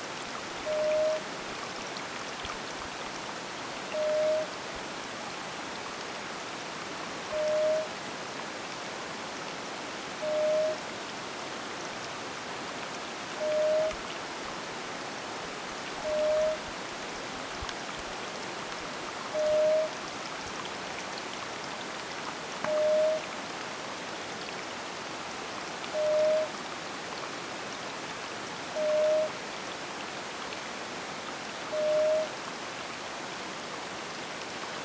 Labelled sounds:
Striped Flufftail (Sarothrura affinis)
- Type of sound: song